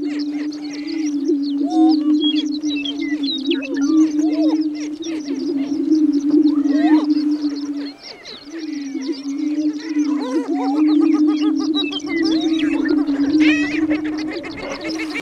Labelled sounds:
Greater Prairie Chicken (Tympanuchus cupido)
- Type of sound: call